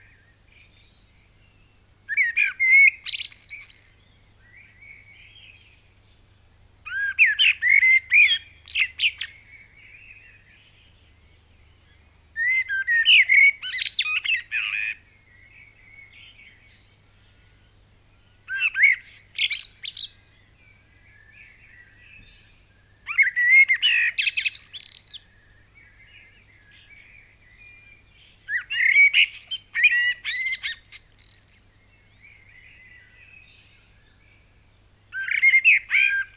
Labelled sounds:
Common Blackbird (Turdus merula)